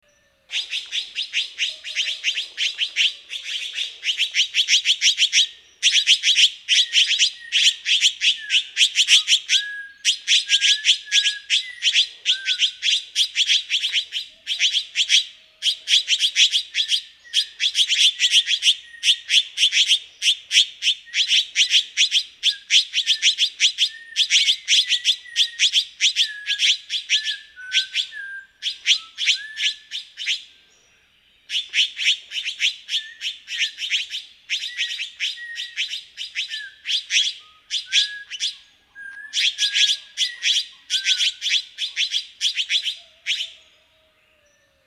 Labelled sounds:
Mexican Jay (Aphelocoma wollweberi)
- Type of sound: call
- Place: Cerro Lucero, San Luis Potosí, Mexico
- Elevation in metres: 2100
- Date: 2016-06-07 06:40
- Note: calls from a flock of 10 or so birds that were following me around in tall pine-oak forest